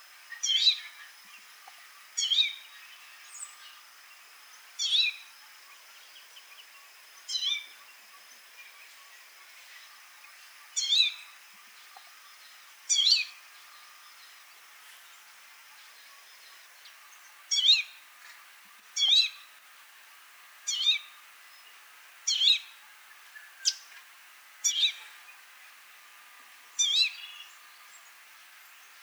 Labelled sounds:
Green-headed Sunbird (Cyanomitra verticalis)
- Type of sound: call